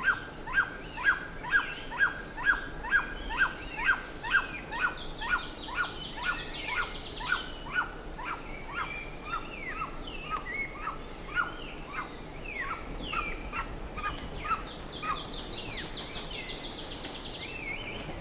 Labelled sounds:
Andean Guan (Penelope montagnii)
- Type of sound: call